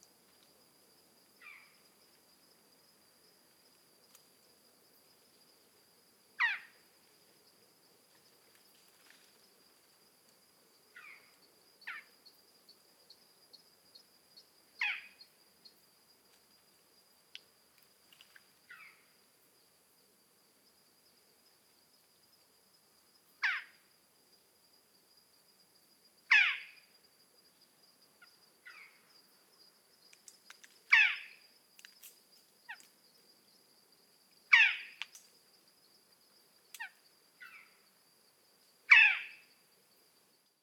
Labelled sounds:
Australian Owlet-nightjar (Aegotheles cristatus)
- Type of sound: call